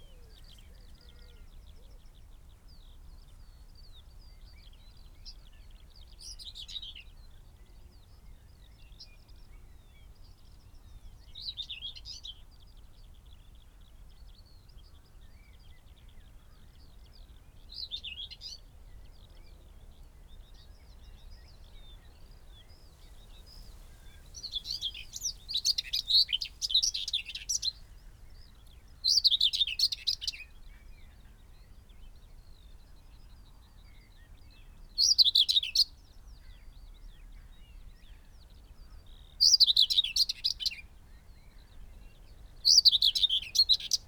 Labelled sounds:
Common Whitethroat (Curruca communis)
- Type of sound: song